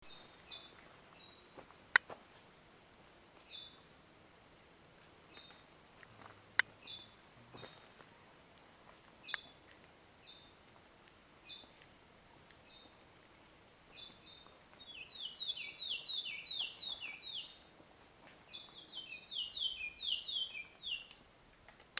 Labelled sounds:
White-chinned Thrush (Turdus aurantius)
- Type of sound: call
- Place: Ecclesdown Road, Portland Parish, Jamaica
- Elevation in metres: 260
- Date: 2015-01-15 10:30
- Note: Calls were being given by two thrushes from dense understory of secondary forest. Songs of orioles begin after 15 seconds of thrush calls